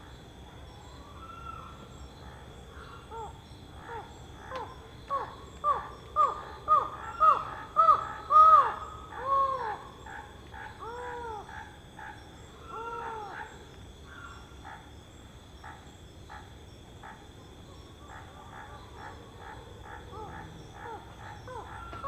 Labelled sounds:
Collared Forest Falcon (Micrastur semitorquatus)